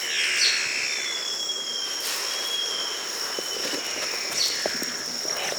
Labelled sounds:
Pale-faced Bare-eye (Phlegopsis borbae)
- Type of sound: song
- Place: Parque Nacional da Amazonia, Itaituba, State of Pará, Brazil
- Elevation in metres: 100
- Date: 2023-06-16 10:00